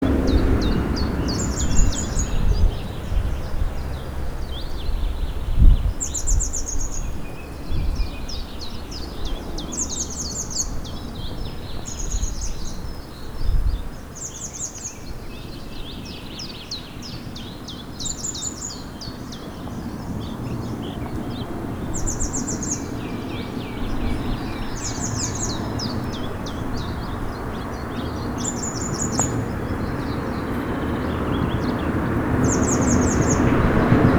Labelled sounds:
Grey Wagtail (Motacilla cinerea)
- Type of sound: song
- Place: Beloretskiy rayon, Respublika Bashkortostan, Russian Federation
- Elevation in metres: 480
- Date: 2016-05-07 07:30